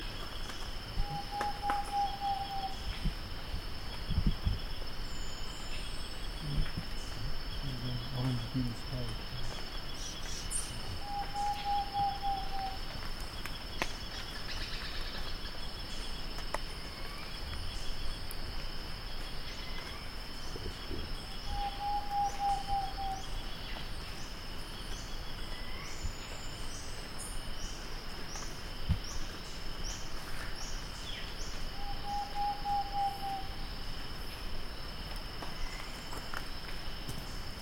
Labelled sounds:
Thrush-like Antpitta (Myrmothera campanisona)
- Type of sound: song
- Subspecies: signata
- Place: RN Maycu, Zurmi, Nangaritza, Zamora Chinchipe, Ecuador
- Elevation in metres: 1100
- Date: 2020-02-01 07:18